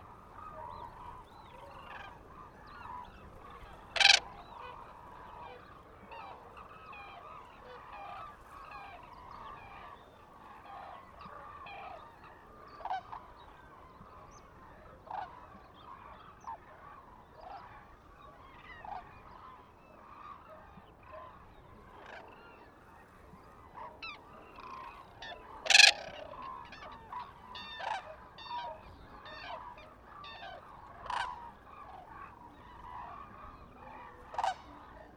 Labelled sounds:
White-naped Crane (Antigone vipio)
- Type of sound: call